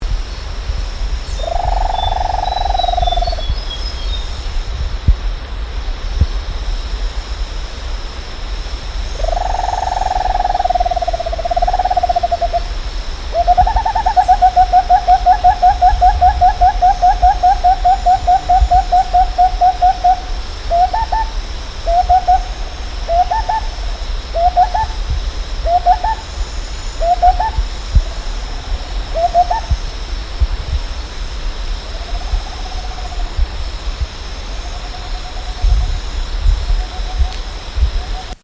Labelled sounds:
Brown-throated Barbet (Psilopogon corvinus)
- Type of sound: call
- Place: Gunung Halimun National Park, Java, Indonesia
- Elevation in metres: 1000
- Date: 1986-08-02 17:01